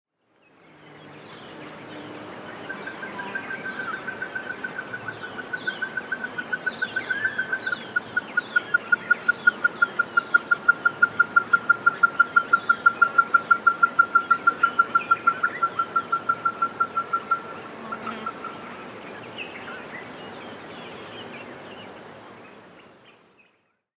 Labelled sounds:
Yellow-fronted Tinkerbird (Pogoniulus chrysoconus)
- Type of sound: song
- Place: Mogalakwena (near Melk River), Waterberg District Municipality, Limpopo, South Africa
- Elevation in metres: 1200
- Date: 2023-09-10 17:30